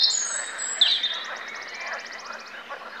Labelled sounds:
Wood Warbler (Phylloscopus sibilatrix)
- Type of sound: song
- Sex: male
- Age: adult
- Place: Royère-de-Vassivière, Creuse, Nouvelle-Aquitaine, France
- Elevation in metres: 650
- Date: 2020-05-31 07:30